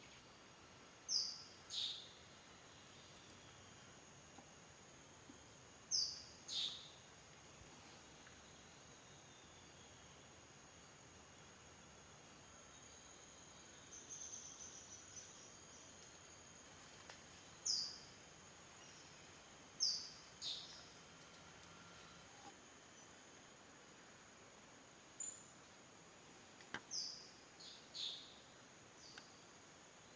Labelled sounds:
Red-headed Manakin (Ceratopipra rubrocapilla)
- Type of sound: song
- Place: Trilha da castanheira - FLONA de Carajás, Brazil
- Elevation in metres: 700
- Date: 2023-09-10 8:12